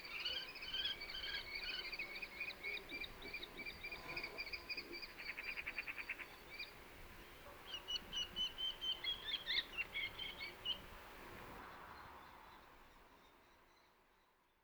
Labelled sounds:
Common Kestrel (Falco tinnunculus)
- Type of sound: begging call